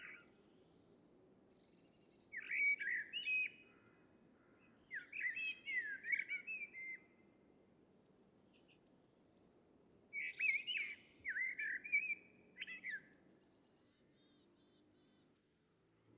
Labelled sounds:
Common Blackbird (Turdus merula)
- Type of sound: song